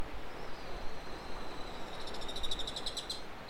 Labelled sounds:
Alpine Swift (Tachymarptis melba)
- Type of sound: call
- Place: Baix Empordà (near Begur), Girona, Catalunya, Spain
- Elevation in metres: 90
- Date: 2020-07-05 11:30